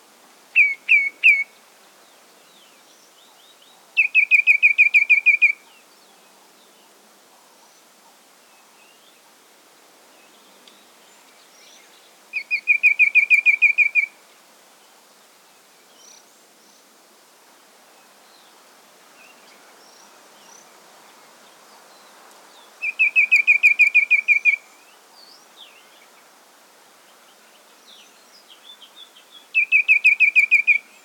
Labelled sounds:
Ashy Tit (Melaniparus cinerascens)
- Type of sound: song